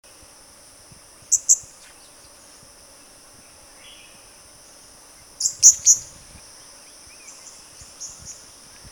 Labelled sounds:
Vernal Hanging Parrot (Loriculus vernalis)
- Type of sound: call
- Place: Kaeng Krachan National Park, Panoen Thung Campsite, Thailand
- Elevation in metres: 950
- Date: 2014-03-13 12:00
- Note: 4 birds in bare crown of dead tree